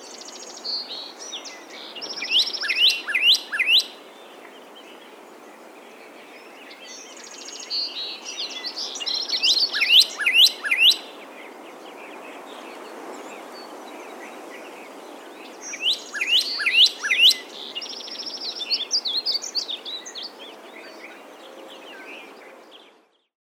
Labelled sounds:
Pyrrhuloxia (Cardinalis sinuatus)
- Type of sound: song